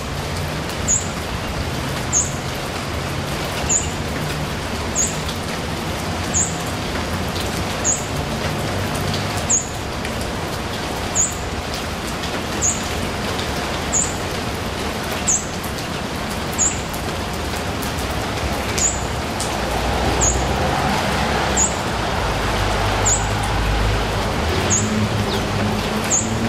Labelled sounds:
Scarlet-backed Flowerpecker (Dicaeum cruentatum)
- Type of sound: song